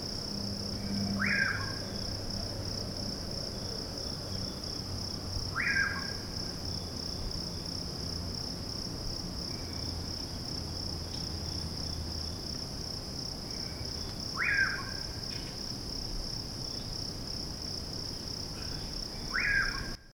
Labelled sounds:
Pauraque (Nyctidromus albicollis)
- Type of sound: song